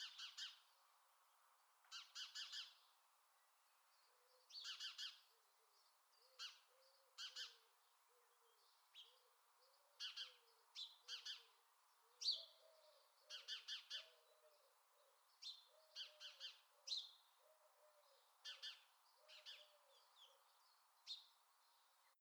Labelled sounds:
House Sparrow (Passer domesticus)
- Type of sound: call